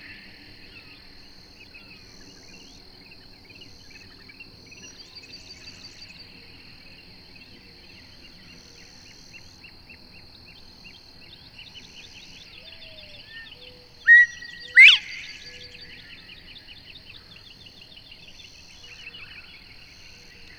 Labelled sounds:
Northern Bobwhite (Colinus virginianus)
- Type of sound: song